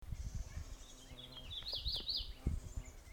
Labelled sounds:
Painted Whitestart (Myioborus pictus)
- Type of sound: song
- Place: Old Baldy Trail, Madera Canyon, Santa Cruz County, Arizona, United States
- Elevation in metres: 1800
- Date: 2016-07-03 10:30
- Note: Recorded along trail between trailhead parking area and Josephine Saddle